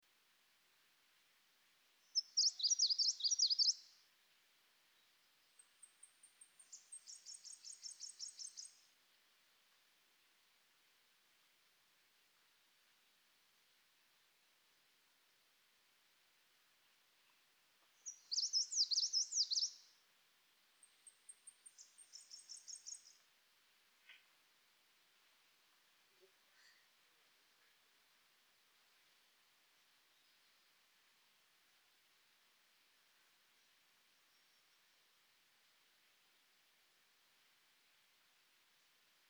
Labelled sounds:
Gansu Leaf Warbler (Phylloscopus kansuensis)
- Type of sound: song
- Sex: male
- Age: adult
- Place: Yanzi Ya, Hubei Province Shen Nongjia NR, China
- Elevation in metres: 1900
- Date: 2023-05-12 13:20